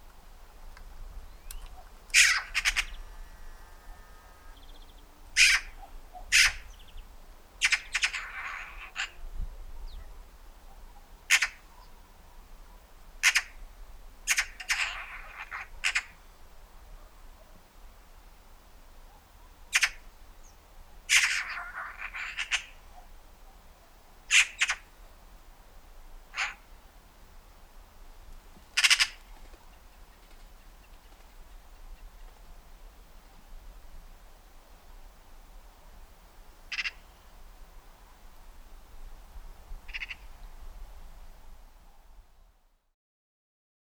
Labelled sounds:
Eurasian Magpie (Pica pica)